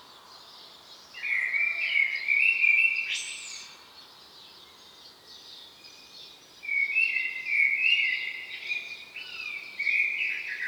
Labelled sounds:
Common Blackbird (Turdus merula)
- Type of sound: song